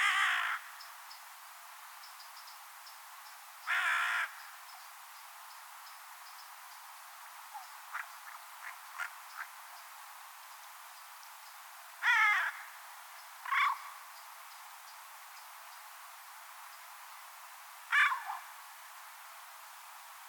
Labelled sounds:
Carrion Crow (Corvus corone)
- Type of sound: call